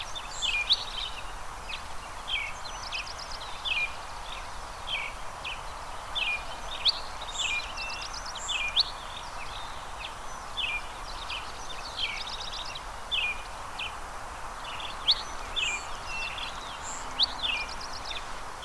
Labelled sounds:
Sierra Madre Sparrow (Xenospiza baileyi)
- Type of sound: song
- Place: La Cima, Distrito F, Mexico
- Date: 2003-04-18 07:30
- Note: ID certainty 100%. (Archiv. tape 169 side A track 18 seq. A)